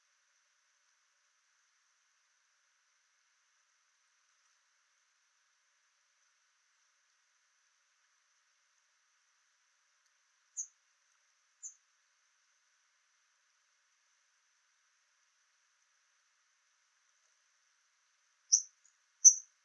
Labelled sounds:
White-throated Dipper (Cinclus cinclus)